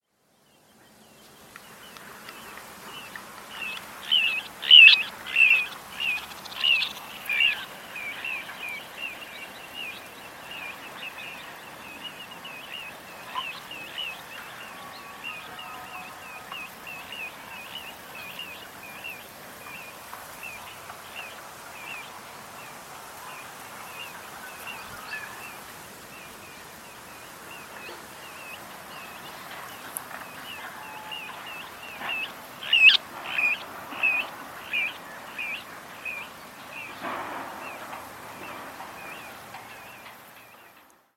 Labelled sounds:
Little Ringed Plover (Charadrius dubius)
- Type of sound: call
- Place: West Daejeon, South Korea
- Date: 2012-05-05 09:29
- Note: Birds observed. Calls of 3 birds